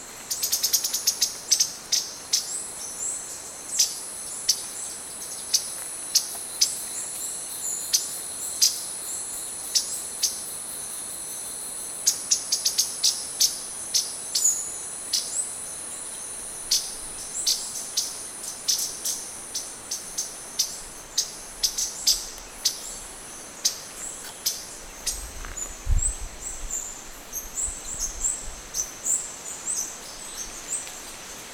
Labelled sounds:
Dusky-faced Tanager (Mitrospingus cassinii)
- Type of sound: call, duet
- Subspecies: cassinii
- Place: Reserva Natural Cañon del Río Claro “ El Refugio”, Antioquia, Colombia
- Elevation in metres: 440
- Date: 2018-07-24 14:32